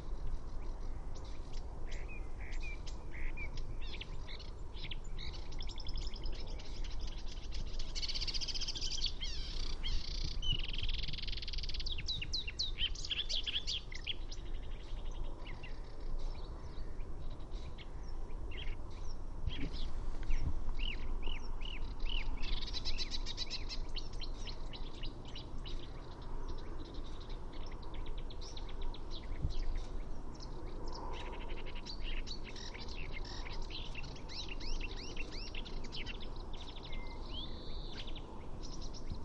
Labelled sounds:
Marsh Warbler (Acrocephalus palustris)
- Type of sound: song